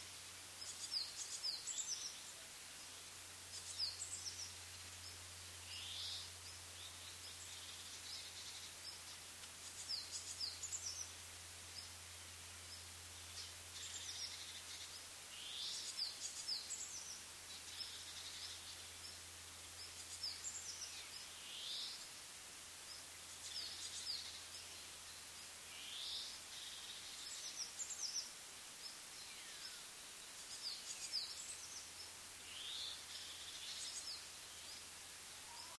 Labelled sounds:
Eurasian Blue Tit (Cyanistes caeruleus)
- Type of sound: song